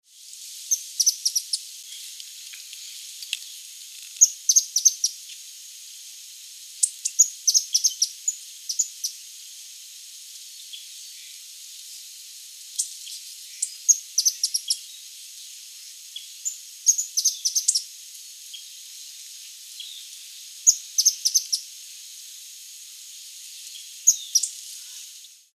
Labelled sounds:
White-crested Tyrannulet (Serpophaga subcristata)
- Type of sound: song
- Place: Nandubayzal, Entre Rios, Argentina